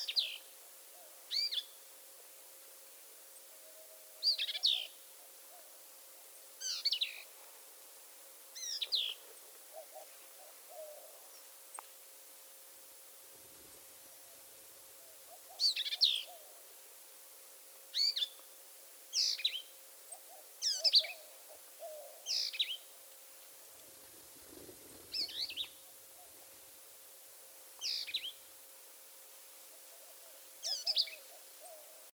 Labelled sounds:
Dwarf Vireo (Vireo nelsoni)
- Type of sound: song